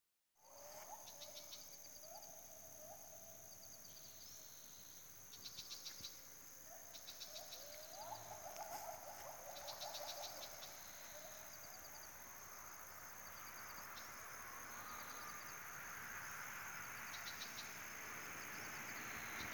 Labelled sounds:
Brown Shrike (Lanius cristatus)
- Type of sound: song
- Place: Tambon Hin Tung, Amphoe Mueang Nakhon Nayok, Chang Wat Nakhon Nayok, Thailand
- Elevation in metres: 750
- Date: 2018-10-05 11:00
- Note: Help to ID